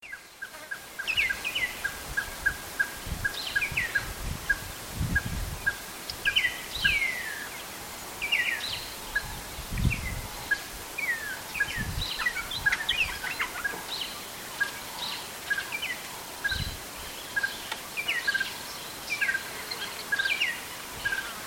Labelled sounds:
Red-fronted Tinkerbird (Pogoniulus pusillus)
- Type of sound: call, song
- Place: Graaff-Reinet, Western District, Eastern Cape, South Africa
- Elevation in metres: 850
- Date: 2019-02-16 10:00